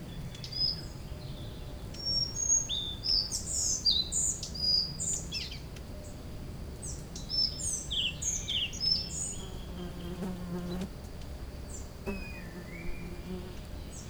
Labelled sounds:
Collared Flycatcher (Ficedula albicollis)